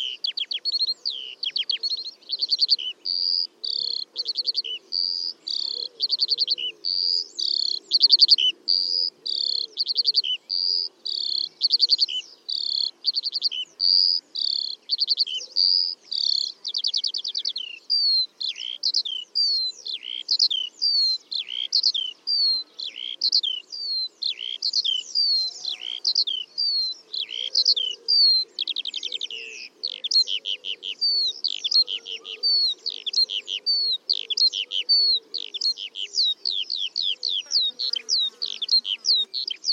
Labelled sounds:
Eurasian Skylark (Alauda arvensis)
- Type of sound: song